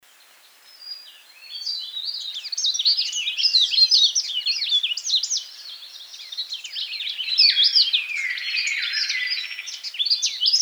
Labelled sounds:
Lompobattang Leaf Warbler (Phylloscopus sarasinorum)
- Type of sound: song
- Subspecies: nesophilus
- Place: Wolo, Kolaka Regency, South East Sulawesi, Indonesia
- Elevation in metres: 1890
- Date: 2018-09-20 06:32